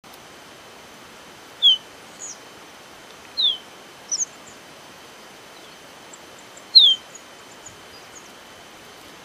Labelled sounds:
Plumbeous Seedeater (Sporophila plumbea)
- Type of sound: song
- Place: Cristalina, Goiás, Brazil
- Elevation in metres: 1200
- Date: 2018-01-24 08:35